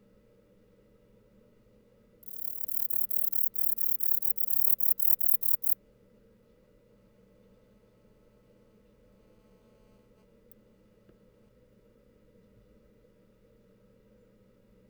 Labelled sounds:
Bicolorana bicolor
- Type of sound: calling song